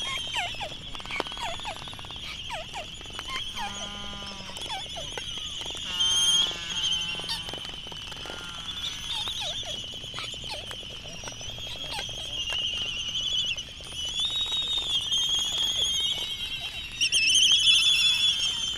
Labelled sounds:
Laysan Albatross (Phoebastria immutabilis)